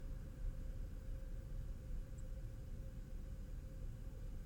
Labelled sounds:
Song Thrush (Turdus philomelos)
- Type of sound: nocturnal flight call
- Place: Barcelonès (near Barcelona), Barcelona, Catalunya, Spain
- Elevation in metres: 60
- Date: 2019-10-30 01:00